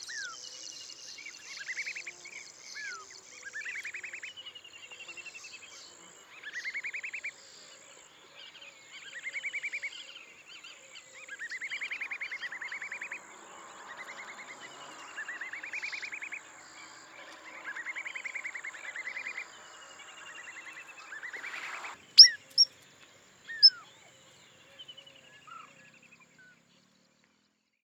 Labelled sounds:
Afghan Babbler (Argya huttoni)